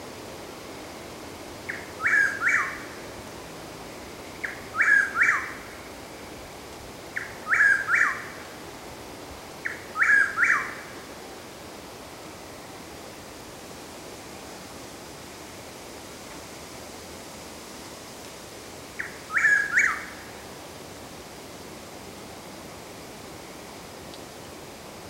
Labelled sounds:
Chuck-will's-widow (Antrostomus carolinensis)
- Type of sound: song